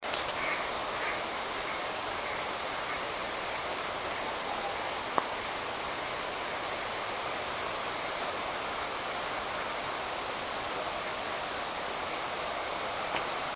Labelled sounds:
Asian Stubtail (Urosphena squameiceps)
- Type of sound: song
- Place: Wolpyeong-dong area, West Daejeon, South Korea
- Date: 2011-05-01 10:49
- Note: Presumed to be this species